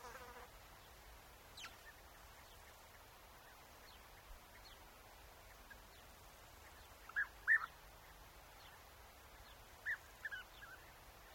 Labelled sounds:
European Bee-eater (Merops apiaster)